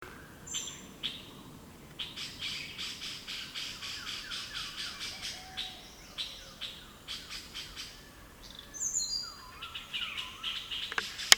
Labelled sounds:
Puff-throated Bulbul (Alophoixus pallidus)
- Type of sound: call, song
- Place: Doi Inthanon National Park, Thailand
- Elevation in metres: 1700
- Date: 2016-04-02 09:30